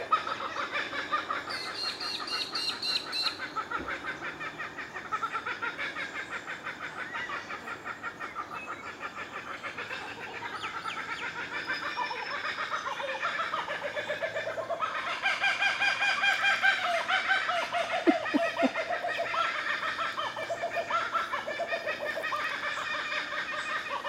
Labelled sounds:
Laughing Kookaburra (Dacelo novaeguineae)
- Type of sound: call